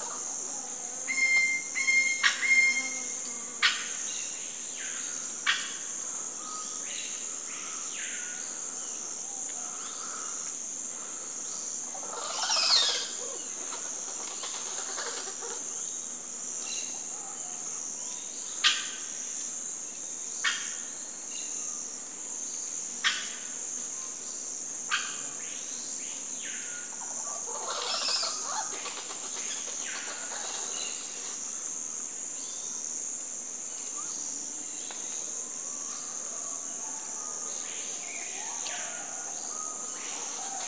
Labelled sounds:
Crested Oropendola (Psarocolius decumanus)